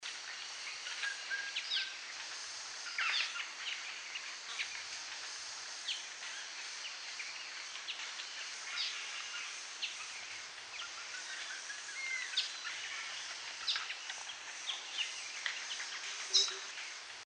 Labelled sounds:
Yellow-crested Tanager (Loriotus rufiventer)
- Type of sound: call
- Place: Parque Estadual Chandless, Santa Rosa do Purus, Acre, Brazil
- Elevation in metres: 220
- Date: 2008-08-08 14:52
- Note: DCB 631-7d